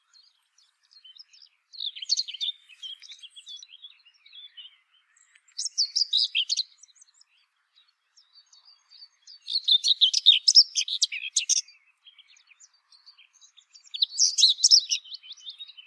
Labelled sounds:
Common Whitethroat (Curruca communis)
- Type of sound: song
- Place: Kortrijk, West Flanders, Flanders, Belgium
- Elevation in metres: 50
- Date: 2014-04-29 08:00